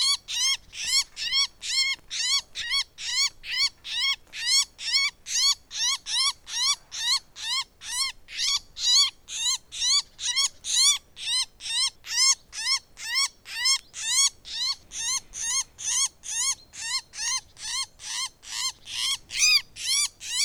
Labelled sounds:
Red-backed Shrike (Lanius collurio)
- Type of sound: call